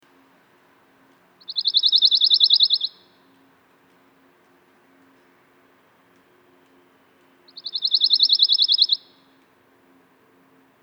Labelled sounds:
Pine Warbler (Setophaga pinus)
- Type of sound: song
- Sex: male
- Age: adult
- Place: Lancy Brook Wetlands Brookline / Mason, Hillsborough County, New Hampshire, United States
- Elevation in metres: 110
- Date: 2020-04-19 09:30